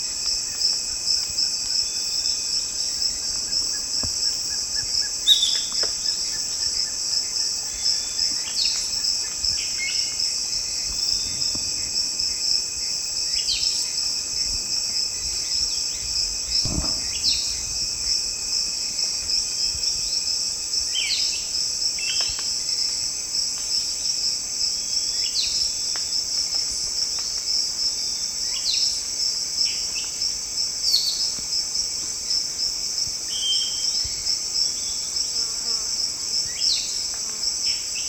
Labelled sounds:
Red-billed Pied Tanager (Lamprospiza melanoleuca)
- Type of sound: call